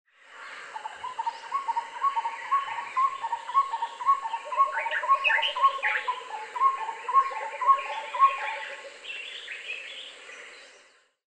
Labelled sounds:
Black-collared Barbet (Lybius torquatus)
- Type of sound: song
- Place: Shakawe River Lodge area, Botswana
- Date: 2016-11-20 6:00